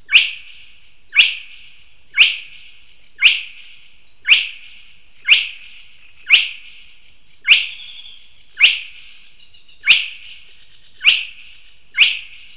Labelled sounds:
Spotted Crake (Porzana porzana)
- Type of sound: song